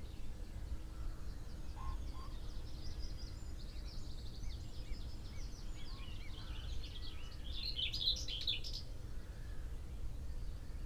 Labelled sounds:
Common Whitethroat (Curruca communis)
- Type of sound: song